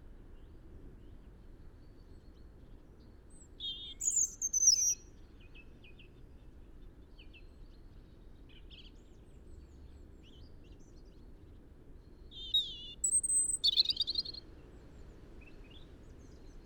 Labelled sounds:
European Robin (Erithacus rubecula)
- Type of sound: song